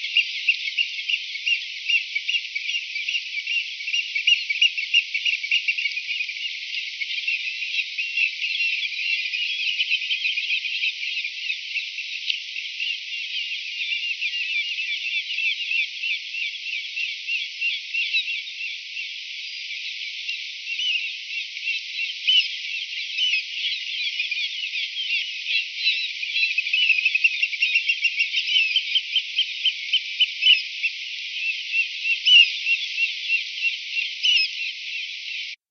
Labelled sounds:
Eurasian Oystercatcher (Haematopus ostralegus)